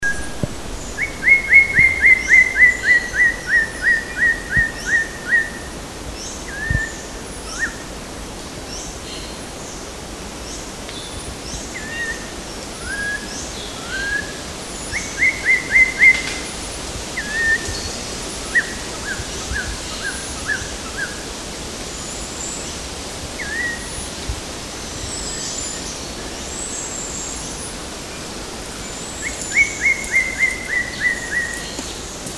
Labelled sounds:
Chestnut-hooded Laughingthrush (Pterorhinus treacheri)
- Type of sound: song
- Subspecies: treacheri
- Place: Mount Kinabalu, Bukit Ular trail, Sabah, Borneo, Malaysia
- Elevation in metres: 1850
- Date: 2009-08-14